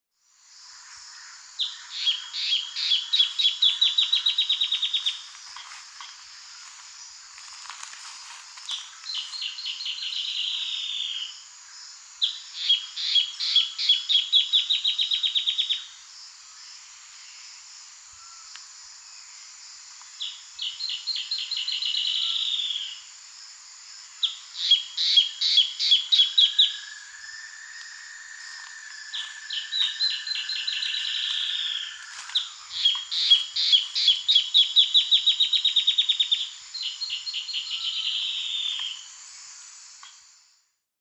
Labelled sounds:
Striated Antbird (Drymophila devillei)
- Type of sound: song
- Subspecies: devillei
- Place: Amazon Manu Lodge, Madre de Dios, Peru
- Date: 2009-07-23 08:00
- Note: ID certainty 100%. (Archiv. tape 543 side A track 117 seq. A)